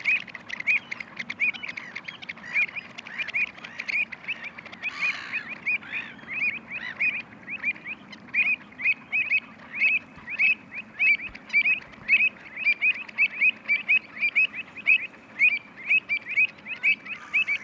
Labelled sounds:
Pied Avocet (Recurvirostra avosetta)
- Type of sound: arguing over territory